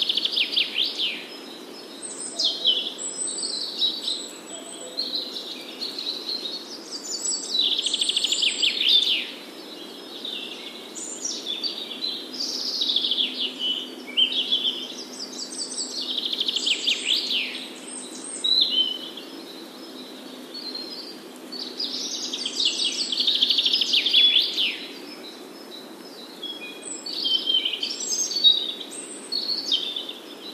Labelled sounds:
European Robin (Erithacus rubecula)
- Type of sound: song